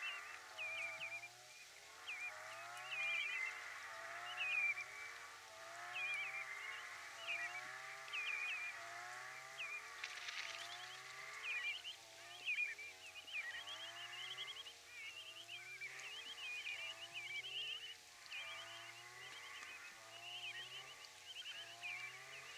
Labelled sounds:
Common Redshank (Tringa totanus)
- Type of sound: flight call